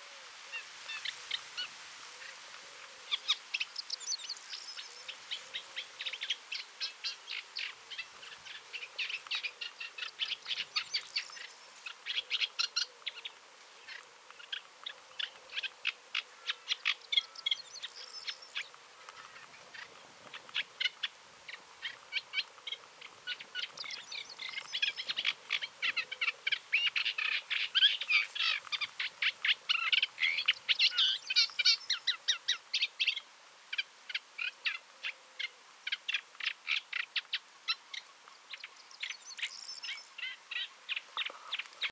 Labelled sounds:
Eurasian Reed Warbler (Acrocephalus scirpaceus)
- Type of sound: song